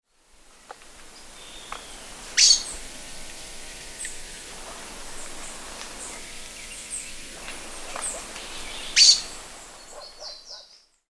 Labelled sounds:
Restinga Tyrannulet (Phylloscartes kronei)
- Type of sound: canto
- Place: RPPN Volta Velha - Sede, Brazil
- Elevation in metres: 10
- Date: 2019-05-26 07:35